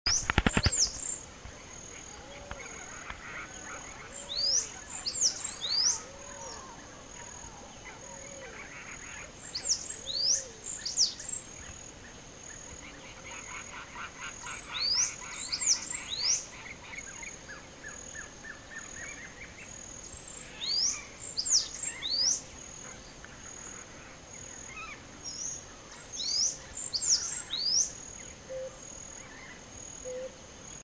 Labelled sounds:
Bananaquit (Coereba flaveola)
- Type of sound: song
- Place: Puerto Lopez, Meta, Colombia
- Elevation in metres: 170
- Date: 2013-03-04 09:00